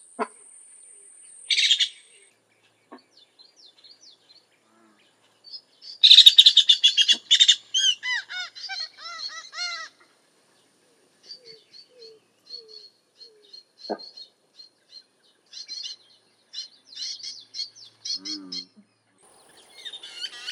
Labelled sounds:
Great-tailed Grackle (Quiscalus mexicanus)